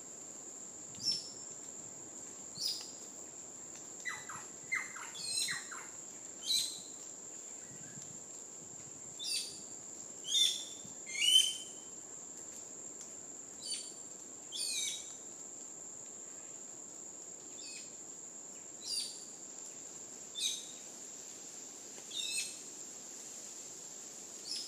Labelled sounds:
Samoan Starling (Aplonis atrifusca)
- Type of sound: call